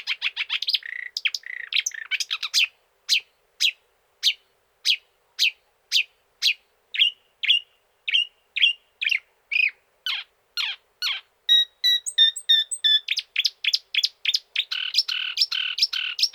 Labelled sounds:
Marsh Warbler (Acrocephalus palustris)
- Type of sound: song